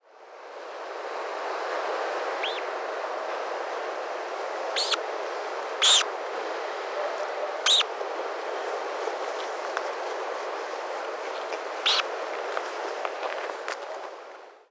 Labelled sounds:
Elliot's Storm Petrel (Oceanites gracilis)
- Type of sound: call
- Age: nestling
- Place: Isla Chungungo, Chile
- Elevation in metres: 30
- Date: 2020-01-05 15:37
- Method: field recording, in the hand
- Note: Raw File: ZOOM0006Tr1.WAV Pinto's File: ZOOM0006Tr1 - Golondrina de mar chica - Pollo en la mano.wav (.mp3)